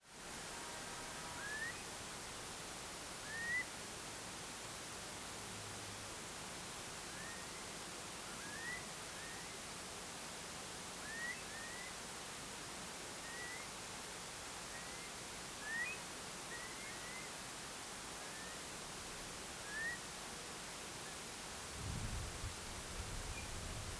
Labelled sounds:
Eurasian Curlew (Numenius arquata)
- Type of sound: nocturnal flight call
- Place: Amersfoort, Amersfoort, Utrecht, Netherlands
- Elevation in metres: 30
- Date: 2020-04-19 00:30